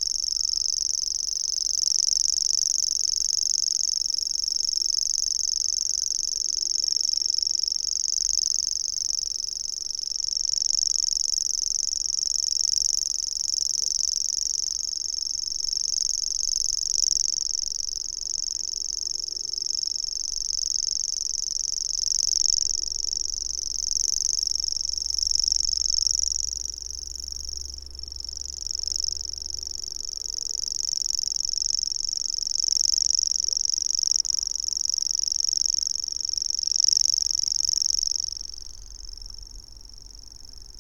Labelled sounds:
Common Grasshopper Warbler (Locustella naevia)
- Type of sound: song